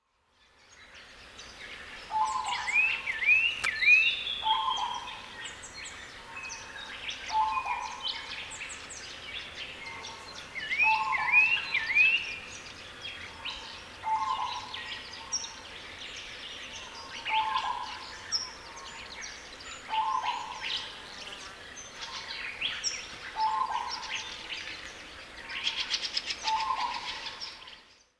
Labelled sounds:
Peaceful Dove (Geopelia placida)
- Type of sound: song
- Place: Genowlan Rd, Glen Alice, New South Wales, Australia
- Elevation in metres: 320
- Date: 2013-11-21 10:30